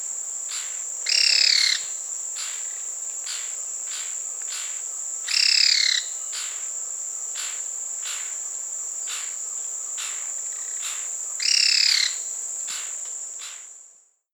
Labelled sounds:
Snethlage's Tody-Tyrant (Hemitriccus minor)
- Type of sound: call, song
- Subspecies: pallens
- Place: Reserva Natural Palmarí, Rio Javarí, AM, Brazil
- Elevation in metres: 80
- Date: 2018-09-25 09:00